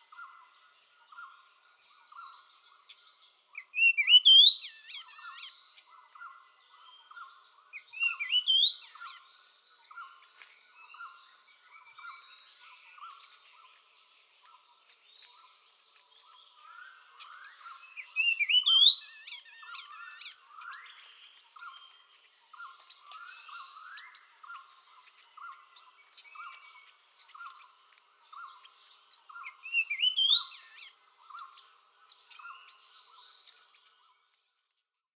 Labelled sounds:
Yunnan Fulvetta (Alcippe fratercula)
- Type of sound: song